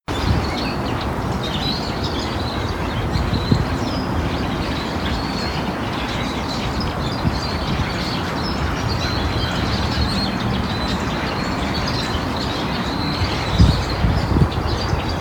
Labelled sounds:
Rusty Blackbird (Euphagus carolinus)
- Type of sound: call
- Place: Firestone Metropark, Summit County, Ohio, United States
- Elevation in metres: 300
- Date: 2018-02-01 07:30
- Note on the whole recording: A flock of about 130 in a few trees, calling constantly